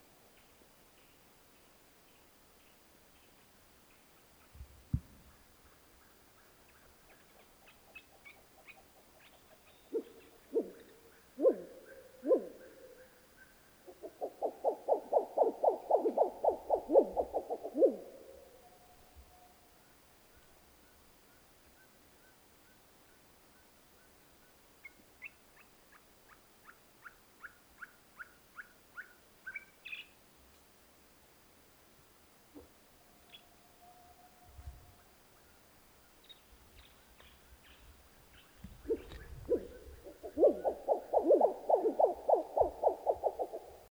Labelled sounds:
Ferruginous Pygmy Owl (Glaucidium brasilianum)
- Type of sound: call